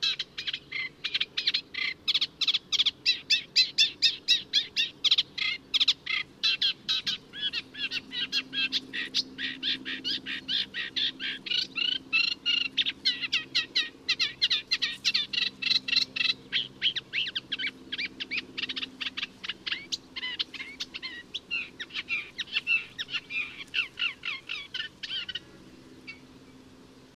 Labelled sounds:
Eurasian Reed Warbler (Acrocephalus scirpaceus)
- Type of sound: song